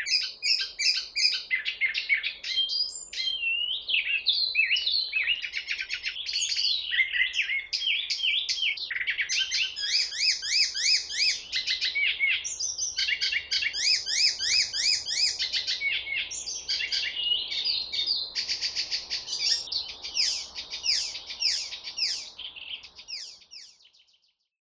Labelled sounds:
Icterine Warbler (Hippolais icterina)
- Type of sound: song